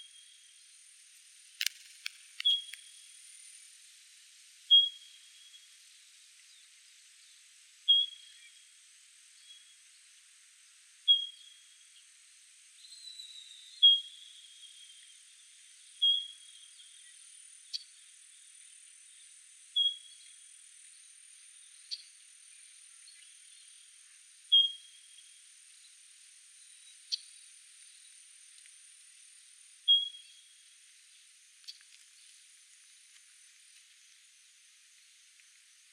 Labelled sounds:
Red-winged Blackbird (Agelaius phoeniceus)
- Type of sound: call